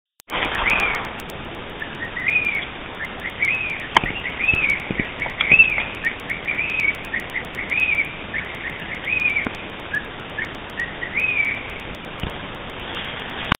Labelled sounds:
Black Hawk-Eagle (Spizaetus tyrannus)
- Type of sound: alarm call, flight call
- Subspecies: tyrannus
- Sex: male
- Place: Parque Natural Augusto Rushi, São José dos Campos, SP, Brazil
- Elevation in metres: 600
- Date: 2011-06-06 11:25
- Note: Individual display in reproductive flying over primary forest